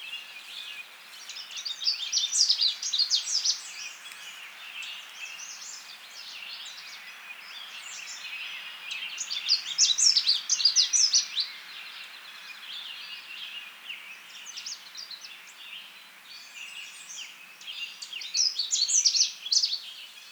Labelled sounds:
Canada Warbler (Cardellina canadensis)